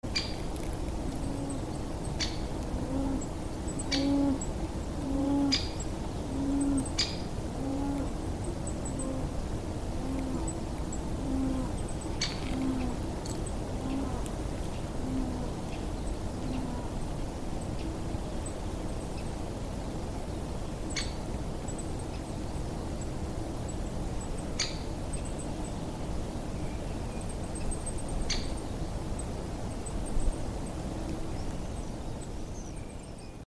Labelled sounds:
Great Spotted Woodpecker (Dendrocopos major)
- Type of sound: call
- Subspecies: pinetorum
- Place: Bagnes, Valais, Switzerland
- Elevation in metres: 1600
- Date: 2012-05-20 09:00